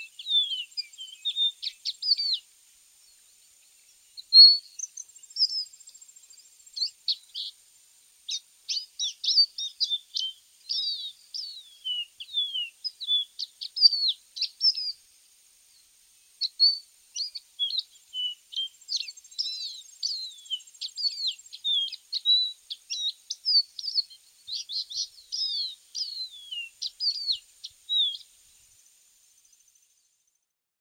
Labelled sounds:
Dark-throated Seedeater (Sporophila ruficollis)
- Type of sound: song